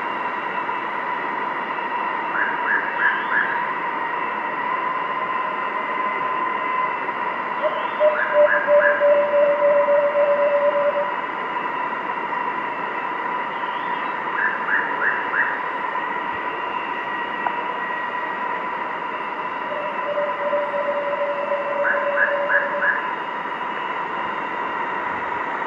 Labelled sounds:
White-eared Brown Dove (Phapitreron leucotis)
- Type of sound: song